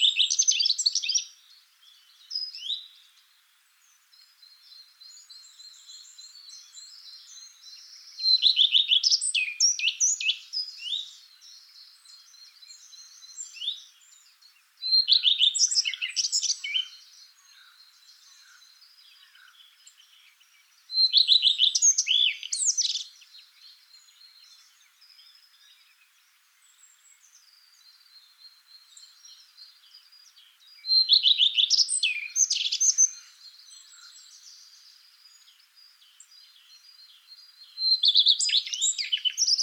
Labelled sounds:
Common Redstart (Phoenicurus phoenicurus)
- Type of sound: song